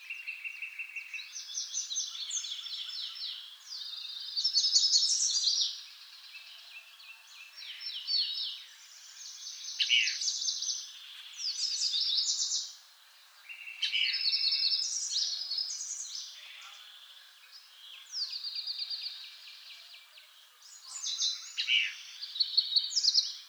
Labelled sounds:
Cassin's Kingbird (Tyrannus vociferans)
- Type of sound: call